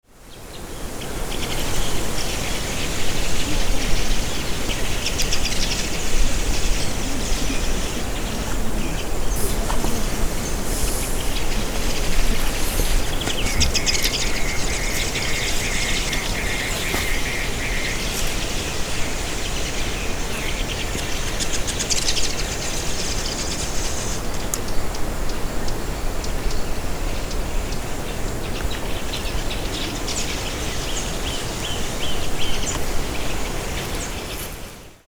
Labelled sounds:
Clarke's Weaver (Ploceus golandi)
- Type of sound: call
- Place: Malindi, Kilifi, Kenya
- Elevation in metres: 20
- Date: 2013-08-29 08:30
- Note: edited record - loudness and lenght - birds out of a flock of around 200 birds - male, female and juv. - mixed forest in Arabuko Sokoke - not very shy